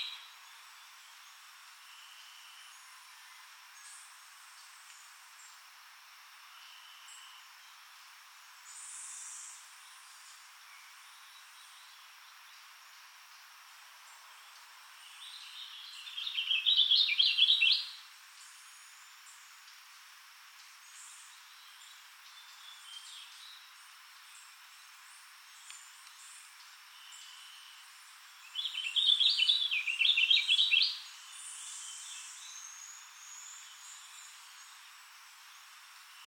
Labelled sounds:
Brown-capped Vireo (Vireo leucophrys)
- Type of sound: song